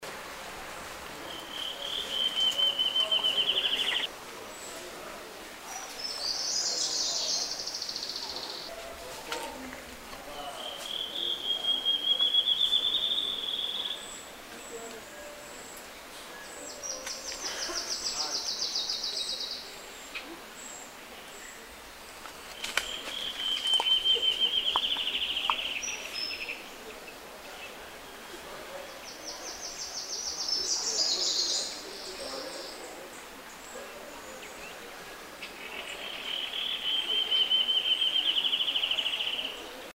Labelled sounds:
Stripe-throated Jery (Neomixis striatigula)
- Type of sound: song
- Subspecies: sclateri
- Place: Mantadia National Park, Moramanga, Toamasina, Madagascar
- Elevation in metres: 950
- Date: 2013-11-05 10:30